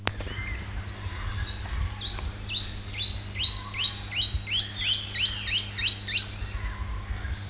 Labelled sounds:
Plain-throated Antwren (Isleria hauxwelli)
- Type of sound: song
- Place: Cocha Cashu Biological Station, Manu National Park, Peru
- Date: 2001-09-19
- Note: Habitat: Evergreen lowland forest, Flood plain forest. Ref: CC8B627